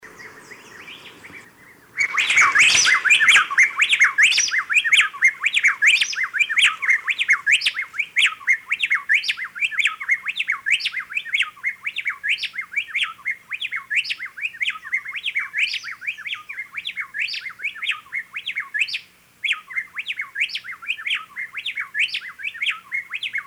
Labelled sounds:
Plain-tailed Wren (Pheugopedius euophrys)
- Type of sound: song
- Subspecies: euophrys
- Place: AM Ecuador Pichincha: Pasochoa
- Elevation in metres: 2900
- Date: 1993-03-28